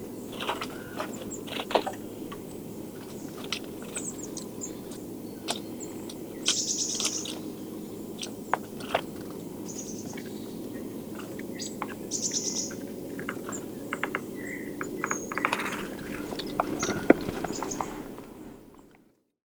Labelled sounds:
Lesser Spotted Woodpecker (Dryobates minor)
- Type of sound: drumming